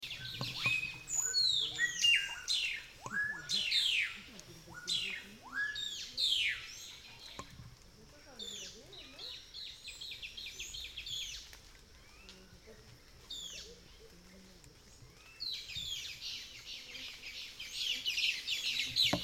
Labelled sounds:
Melodious Blackbird (Dives dives)
- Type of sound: song
- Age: adult
- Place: Camino a Miguel Aguilar, Mexico
- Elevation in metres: 650
- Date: 2021-10-09 07:30